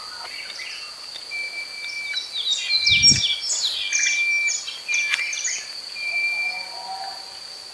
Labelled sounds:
Whistling Heron (Syrigma sibilatrix)
- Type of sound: alarm call
- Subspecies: sibilatrix
- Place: Taquaral de Goiás, Taquaral de Goiás, Goiás, Brazil
- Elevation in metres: 750
- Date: 2022-01-27 6:37